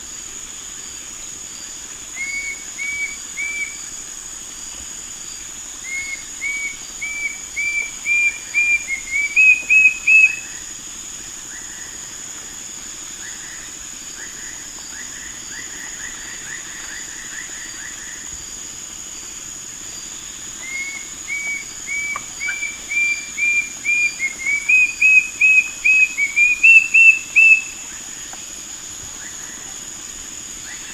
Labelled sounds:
Banded Bay Cuckoo (Cacomantis sonneratii)
- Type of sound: song